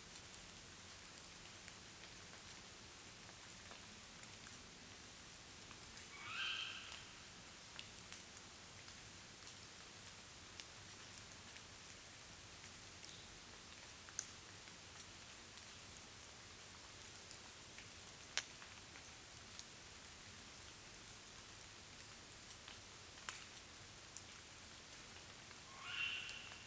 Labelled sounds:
Tawny Owl (Strix aluco)